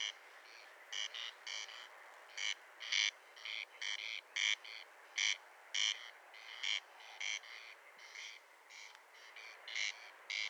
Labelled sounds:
Corn Crake (Crex crex)
- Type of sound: song